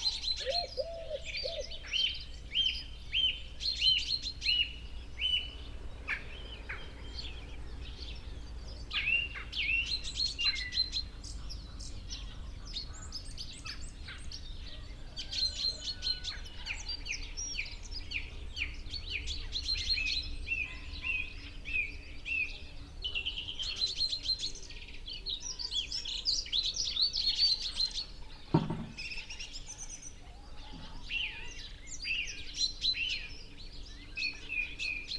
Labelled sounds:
Common Chaffinch (Fringilla coelebs)
- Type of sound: call